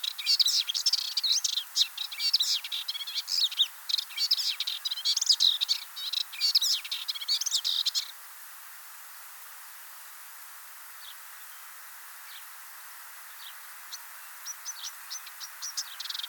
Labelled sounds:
Melodious Warbler (Hippolais polyglotta)